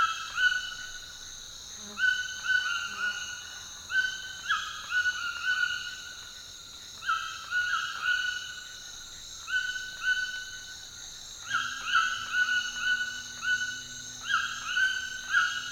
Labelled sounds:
White-throated Toucan (Ramphastos tucanus)
- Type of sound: song